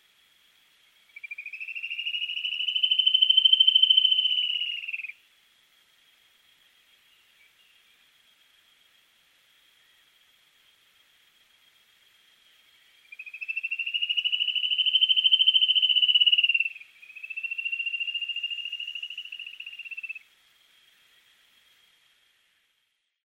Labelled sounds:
Spot-backed Antshrike (Hypoedaleus guttatus)
- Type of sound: song